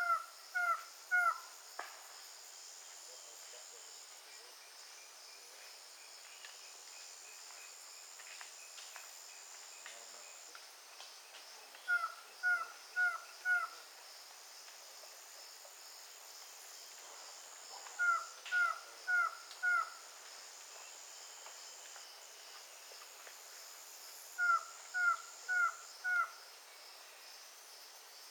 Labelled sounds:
White-shouldered Antshrike (Thamnophilus aethiops)
- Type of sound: song